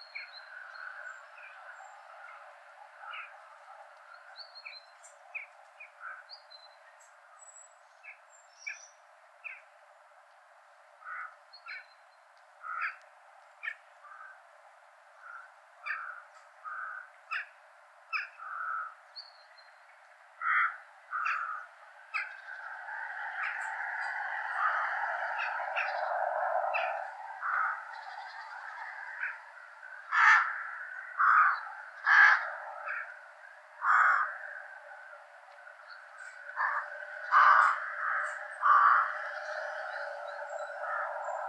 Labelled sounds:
Carrion Crow (Corvus corone)
- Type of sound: call